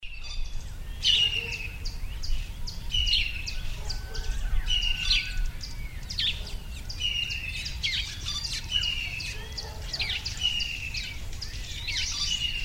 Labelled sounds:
Brown-hooded Kingfisher (Halcyon albiventris)
- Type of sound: call
- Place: Port Alfred, Western District, Eastern Cape, South Africa
- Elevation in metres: 50
- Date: 2014-09-01 10:30